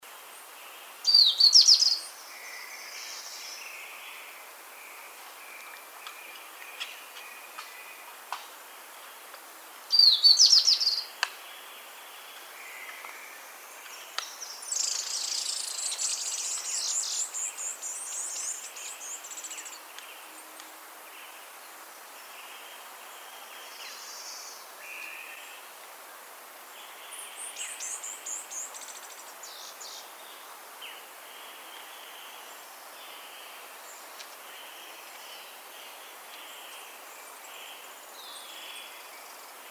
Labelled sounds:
Bolivian Brushfinch (Atlapetes rufinucha)
- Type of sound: call, song
- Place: Nor Yungas, La Paz Department, Bolivia
- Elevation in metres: 1800
- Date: 2001-09-19 07:00
- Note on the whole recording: Natural song and excitement duet from a pair about 1-2m up in short lower subtropical forest beside road